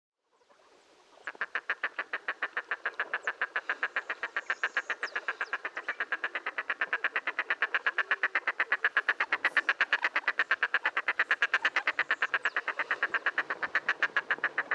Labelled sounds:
Crested Duck (Lophonetta specularioides)
- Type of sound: call
- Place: Laguna near Lagunillas, Jujuy, Argentina
- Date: 2013-10-18 08:00